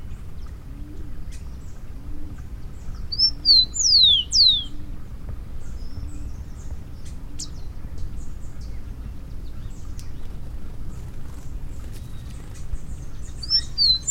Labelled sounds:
Rufous-collared Sparrow (Zonotrichia capensis)
- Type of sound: song